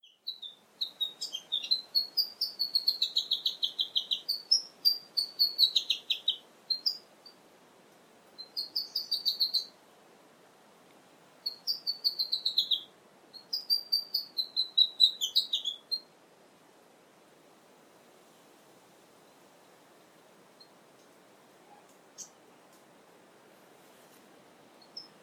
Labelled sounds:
Olive Sunbird (Cyanomitra olivacea)
- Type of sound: song
- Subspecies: changamwensis
- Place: Chale Island, Kwale, Kenya
- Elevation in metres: 10
- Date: 2017-07-30 10:36
- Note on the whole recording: Recorded with iPhone 5s; some amplification and noise reduction, using Audacity